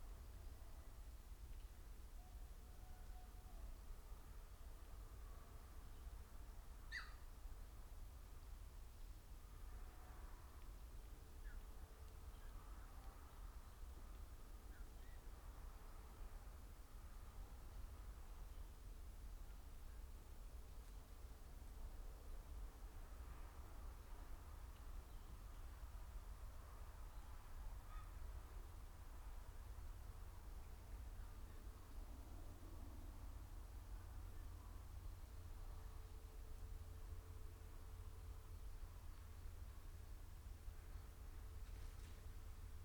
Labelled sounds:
Common Pheasant (Phasianus colchicus)